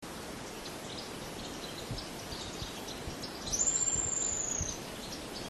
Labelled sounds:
Yellow-bellied Chat-Tyrant (Silvicultrix diadema)
- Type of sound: trill
- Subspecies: jesupi
- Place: RNA El Dorado, Sierra de Santa Marta, Magdalena, Colombia
- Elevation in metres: 2600
- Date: 2006-09-02 8:02